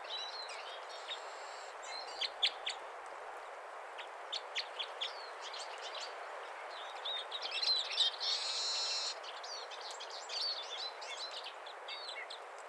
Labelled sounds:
Two-barred Crossbill (Loxia leucoptera)
- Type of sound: song